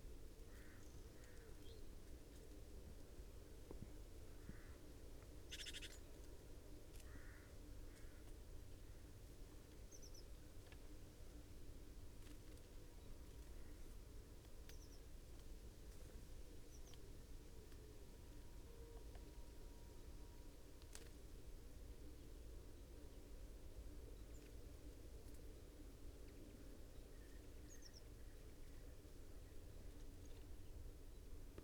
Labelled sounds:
Great Tit (Parus major)
- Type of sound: call